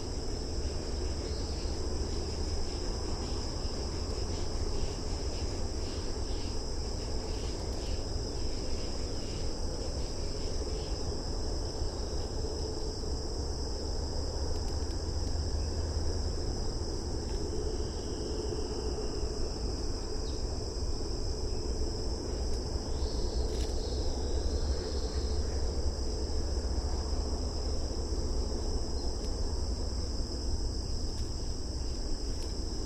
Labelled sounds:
Band-backed Wren (Campylorhynchus zonatus)
- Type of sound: song